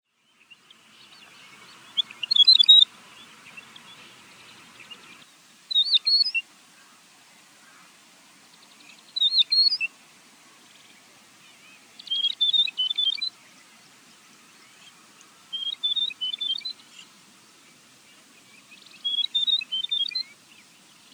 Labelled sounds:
Large-billed Lark (Galerida magnirostris)
- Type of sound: song
- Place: Langebaan Country Estate, Western Cape, South Africa
- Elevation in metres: 10
- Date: 2017-06-27 09:00